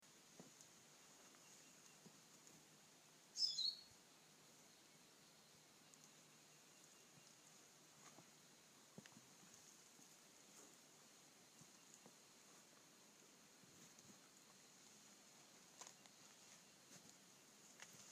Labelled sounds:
Anianiau (Magumma parva)
- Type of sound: call
- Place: Alakai Swamp Trail, Kauai County, Hawaii, United States
- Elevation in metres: 1200
- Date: 2015-10-29 15:00
- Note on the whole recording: Probably about 20ft from me in mid-canopy about 8 ft off the ground